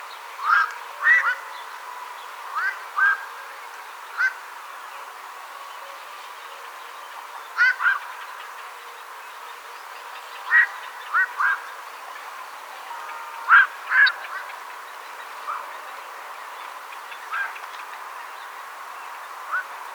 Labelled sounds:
Black-crowned Night Heron (Nycticorax nycticorax)
- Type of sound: flight call
- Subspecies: nycticorax
- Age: juvenile
- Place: S´Albufera, Mallorca, Spain
- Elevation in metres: 0
- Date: 2018-08-04 20:00
- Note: flight calls of a small number of birds